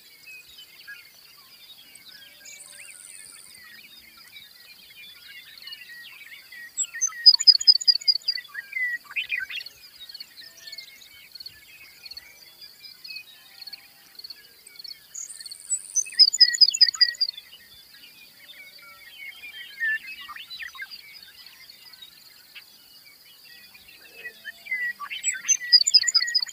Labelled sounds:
Baird's Sparrow (Centronyx bairdii)
- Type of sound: song